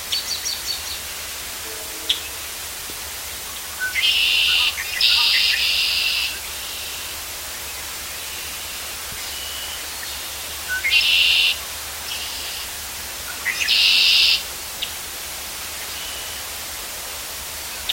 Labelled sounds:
Red-winged Blackbird (Agelaius phoeniceus)